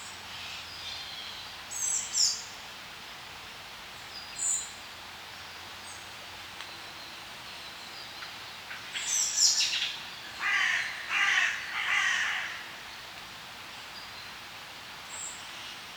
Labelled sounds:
Common Blackbird (Turdus merula)